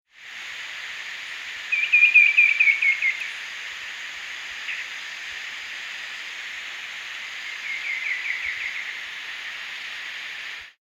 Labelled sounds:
Bicolored Antvireo (Dysithamnus occidentalis)
- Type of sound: song
- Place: PN Tatamá, Montezuma trail near Pueblo Rico, Risaralda, Colombia
- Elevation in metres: 1600
- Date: 2010-01-01 15:30